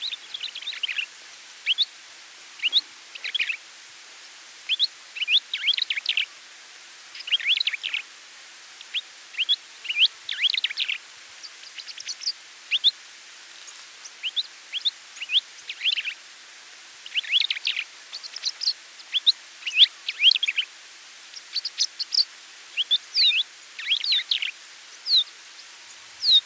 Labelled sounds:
Tawny-headed Swallow (Alopochelidon fucata)